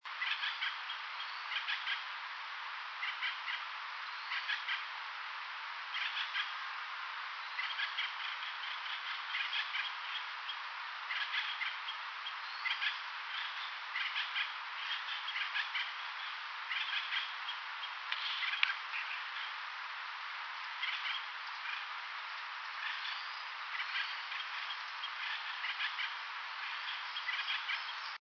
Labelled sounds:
Acorn Woodpecker (Melanerpes formicivorus)
- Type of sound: song
- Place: Colombia, Tolima, Anzoategui, Palomar, Parche de bosque
- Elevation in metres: 2800
- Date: 2007-05-07 9:00